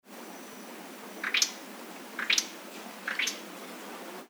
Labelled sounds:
Grey-breasted Wood Wren (Henicorhina leucophrys)
- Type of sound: call
- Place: RNA Arrierito Antioqueño, Anorí, Antioquia, Colombia
- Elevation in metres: 1800
- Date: 2017-01-23 11:45
- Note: Hiding in dense vegetation. Habitat: primary forest